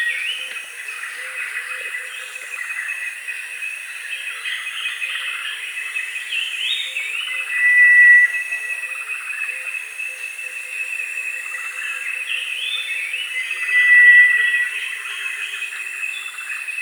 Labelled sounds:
Brown Illadopsis (Illadopsis fulvescens)
- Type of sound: song